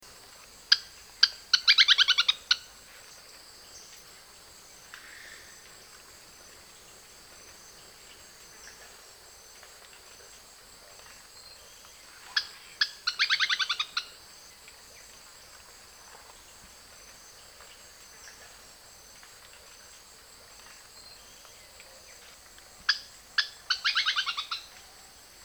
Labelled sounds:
Black-and-white Tody-Flycatcher (Poecilotriccus capitalis)
- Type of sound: song
- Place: Ecuador Yasuní Research Station, Parque Nacional Yasuní, Orellana, Ecuador
- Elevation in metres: 250
- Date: 2010-08-19 11:40